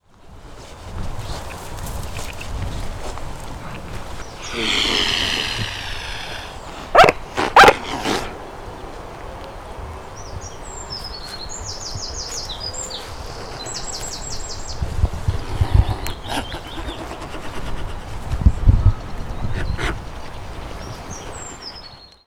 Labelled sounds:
Mute Swan (Cygnus olor)
- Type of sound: call
- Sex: male
- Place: Broadland, Norfolk, England, United Kingdom
- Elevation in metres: 0
- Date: 2017-04-30 07:30